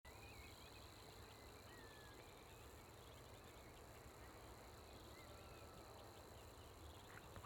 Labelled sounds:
Savi's Warbler (Locustella luscinioides)
- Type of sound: song
- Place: Ireland, Wicklow, County Wicklow
- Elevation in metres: 10
- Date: 2019-06-07 22:07